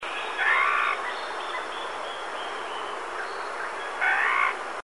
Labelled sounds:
Highland Elaenia (Elaenia obscura)
- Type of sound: call
- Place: Tariquia, El Cajón, Tarija, Bolivia
- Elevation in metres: 725
- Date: 2004-08-15 11:07